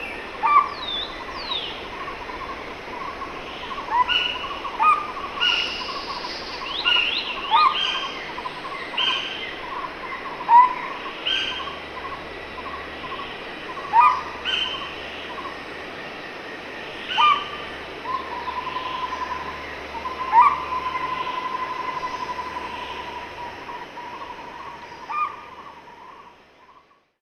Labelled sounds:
Green-eared Barbet (Psilopogon faiostrictus)
- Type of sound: call